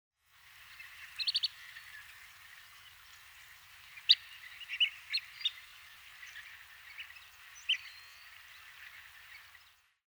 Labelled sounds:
Long-billed Dowitcher (Limnodromus scolopaceus)
- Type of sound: flight call
- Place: Viera Wetlands, Florida, United States
- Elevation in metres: 10
- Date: 2013-11-28 09:38